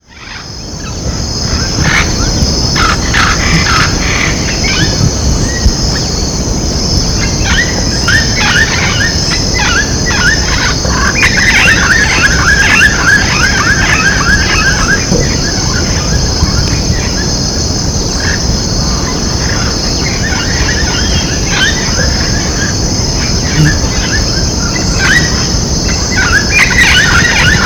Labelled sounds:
Red-tailed Amazon (Amazona brasiliensis)
- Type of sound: song
- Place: rio Castro ou rio Preto, Itanhaem, SP, Brasil, Brazil
- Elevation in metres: 15
- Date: 1995-12-16